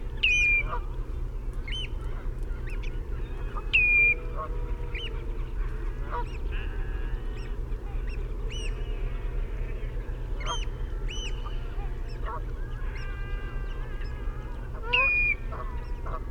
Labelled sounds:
Canada Goose (Branta canadensis)
- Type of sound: call